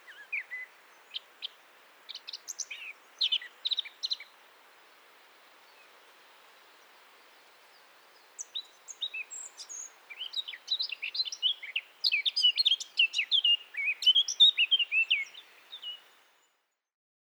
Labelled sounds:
Eurasian Blackcap (Sylvia atricapilla)
- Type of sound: song